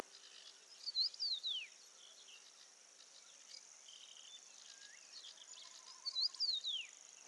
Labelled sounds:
Common Rosefinch (Carpodacus erythrinus)
- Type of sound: song
- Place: Lawki Swamp, Biebrza NP, Gm. Trzcianne, moniecki, podlaskie, Poland
- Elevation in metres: 100
- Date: 2020-05-21 4:45